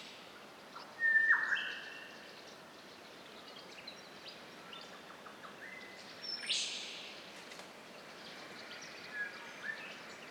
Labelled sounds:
Rufous Songlark (Cincloramphus mathewsi)